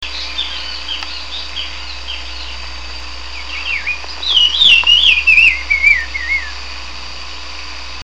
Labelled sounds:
Rufous-browed Peppershrike (Cyclarhis gujanensis)
- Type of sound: song
- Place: Praia do Gamela, Sirinhaém, Pernambuco, Brazil
- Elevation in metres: 0
- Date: 2007-01-15 7:00